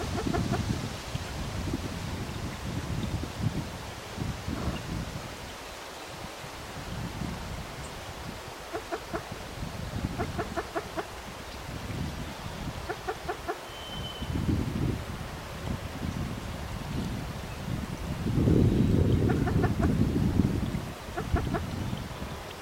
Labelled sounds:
Spruce Grouse (Canachites canadensis)
- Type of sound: alarm call
- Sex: female
- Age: adult
- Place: Hope, Kenai Peninsula Borough, Alaska, United States
- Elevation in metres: 460
- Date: 2019-07-01 10:00
- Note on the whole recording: Female calling to chicks after alarm at my approach